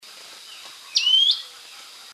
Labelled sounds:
Forest Elaenia (Myiopagis gaimardii)
- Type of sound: song
- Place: Rio Pixaim, Poconé, Mato Grosso, Brazil
- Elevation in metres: 120
- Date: 2007-07-09 7:11
- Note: DCB 580-16k